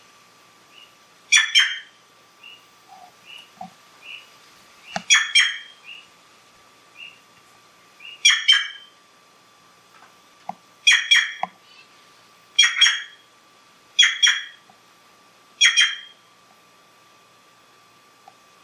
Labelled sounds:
White-naped Jay (Cyanocorax cyanopogon)
- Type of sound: call
- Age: adult
- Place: Santa Rita do Novo Destino, Goiás, Chácara Jayrson, Brazil
- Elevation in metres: 500
- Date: 2021-09-10 12:51